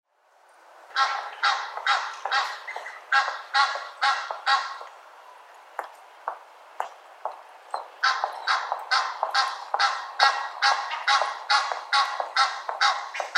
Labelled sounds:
Egyptian Goose (Alopochen aegyptiaca)
- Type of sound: alarm call, call
- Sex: female, male
- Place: Zuidoost Singelsgracht e.o., Den Haag, ZH, Netherlands
- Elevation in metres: 0
- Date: 2012-09-12 19:15
- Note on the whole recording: Part of a hefty dispute between three pairs. First between two, one with little chicks. At c 45 sec. a third pair arives flying low over the water, loud screaming. Sitting on the walls of the canal, on a bridge and on a rooftop. Chasings and much visual display. At the end the chicks can be heard. . Minimum recording distance c 15 m. Strange acoustics caused bij reflections from buildings and canal walls. [52.078, 4.325]